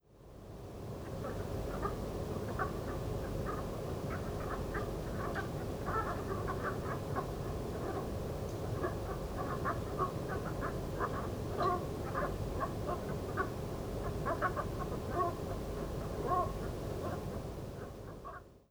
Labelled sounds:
Brant Goose (Branta bernicla)
- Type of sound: flight call, nocturnal flight call
- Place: Feuguerolles-Bully (Feuguerolles bourg), Calvados, Normandie, France
- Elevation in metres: 60
- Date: 2023-03-16 03:19